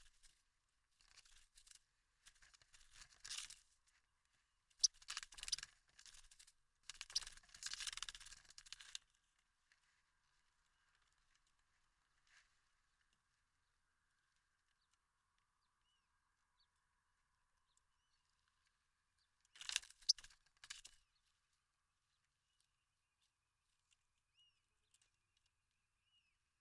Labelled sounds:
Audubon's Warbler (Setophaga auduboni)
- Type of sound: call